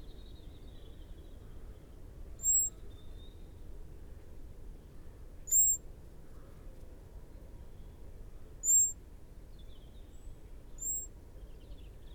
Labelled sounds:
Common Blackbird (Turdus merula)
- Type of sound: call